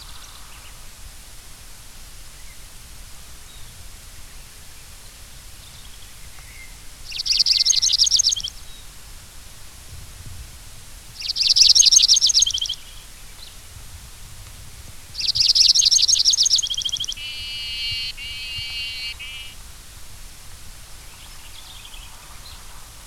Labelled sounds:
Ochre-breasted Pipit (Anthus nattereri)
- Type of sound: song